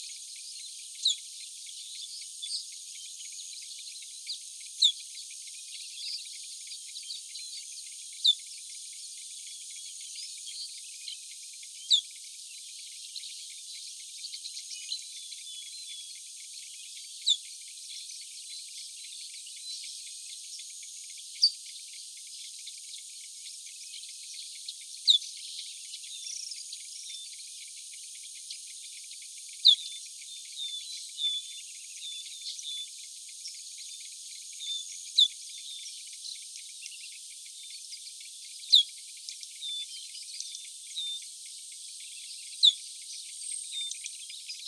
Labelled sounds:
Cinnamon-rumped Seedeater (Sporophila torqueola)
- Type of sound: song
- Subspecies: atriceps
- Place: Privanzas Los Mochis Ahome, Sinaloa, Mexico
- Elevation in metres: 10
- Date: 2020-06-21 07:00